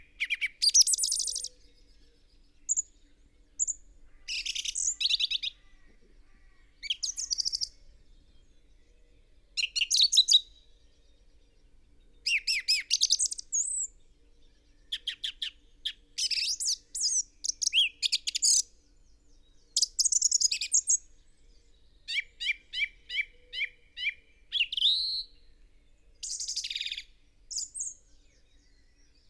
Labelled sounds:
Song Thrush (Turdus philomelos)
- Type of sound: song
- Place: Ryedale District (near Helperthorpe), North Yorkshire, England, United Kingdom
- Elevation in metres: 80
- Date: 2017-03-12 05:03